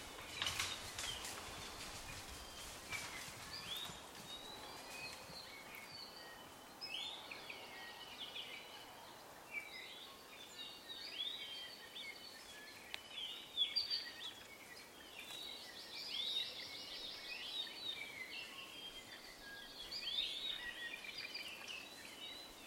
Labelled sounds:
Hawaii Creeper (Loxops mana)
- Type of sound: call